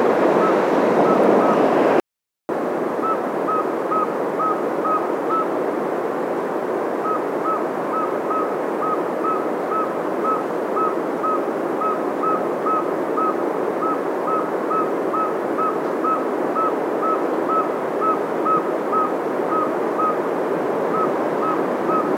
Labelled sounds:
Northern Saw-whet Owl (Aegolius acadicus)
- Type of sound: song